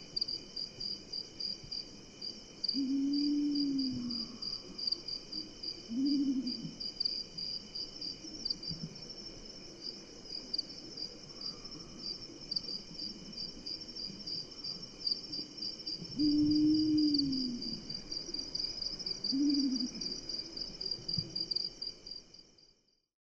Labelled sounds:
Arabian Eagle-Owl (Bubo milesi)